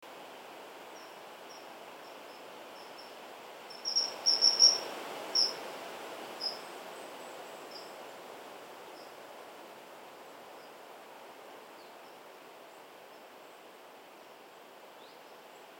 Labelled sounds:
Common Kingfisher (Alcedo atthis)
- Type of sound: call, flight call
- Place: Bobingen / Schwettinger -in Bayern, Germany
- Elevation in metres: 516
- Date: 2019-09-02 08:30